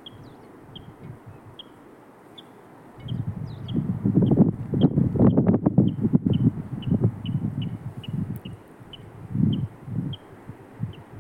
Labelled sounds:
Water Rail (Rallus aquaticus)
- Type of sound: call